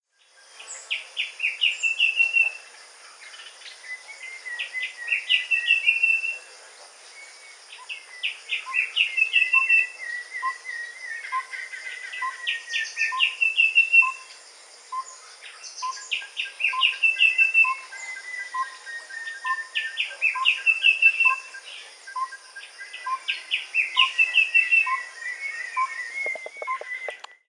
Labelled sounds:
Puvel's Illadopsis (Illadopsis puveli)
- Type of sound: song
- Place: feeder road to Sushen Forest, Kakum NP, Ghana
- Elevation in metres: 130
- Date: 2016-03-21 07:37
- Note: Secondary bush